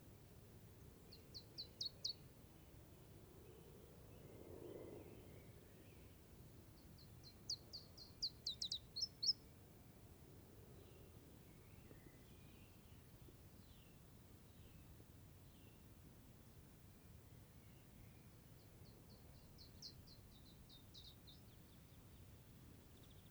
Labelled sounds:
Iberian Chiffchaff (Phylloscopus ibericus)
- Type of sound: song
- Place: Great Britain (near Newburgh), Aberdeenshire, Scotland, United Kingdom
- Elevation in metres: 10
- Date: 2019-05-20 15:00